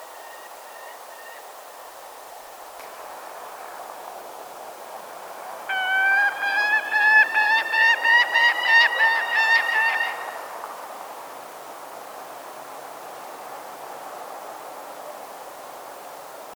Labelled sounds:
Gyrfalcon (Falco rusticolus)
- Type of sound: flight call